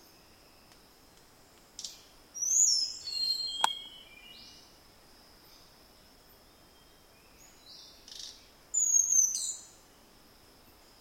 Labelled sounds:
White-throated Jungle Flycatcher (Vauriella albigularis)
- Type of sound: song